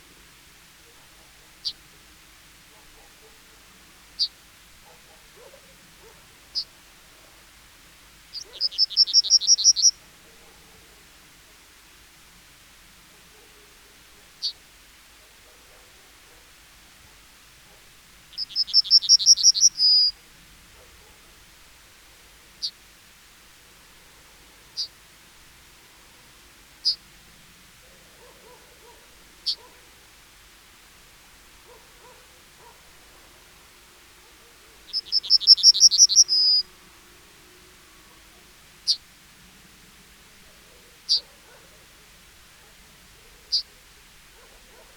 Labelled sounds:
Yellowhammer (Emberiza citrinella)